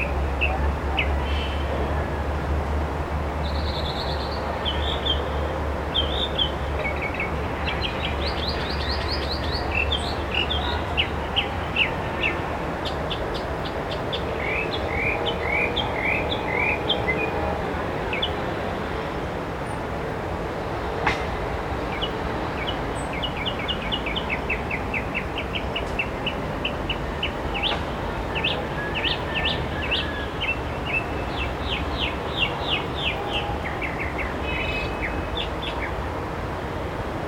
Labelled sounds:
Northern Mockingbird (Mimus polyglottos)
- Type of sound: song